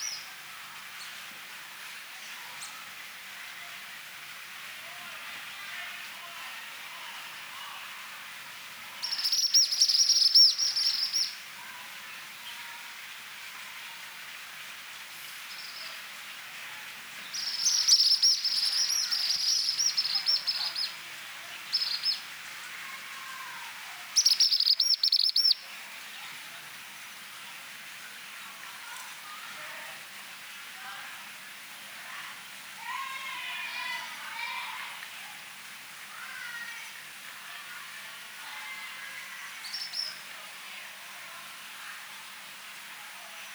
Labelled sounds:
Asian Palm Swift (Cypsiurus balasiensis)
- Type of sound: call